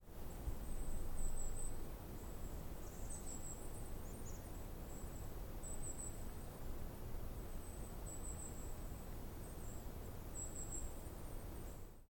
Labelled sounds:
Golden-crowned Kinglet (Regulus satrapa)
- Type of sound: call
- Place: Forks, Jefferson County, Washington, United States
- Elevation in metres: 180
- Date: 2017-10-10 08:00